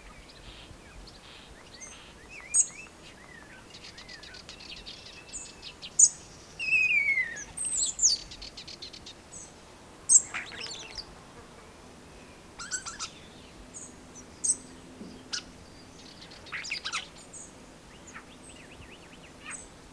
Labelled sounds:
Spotless Starling (Sturnus unicolor)
- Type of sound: song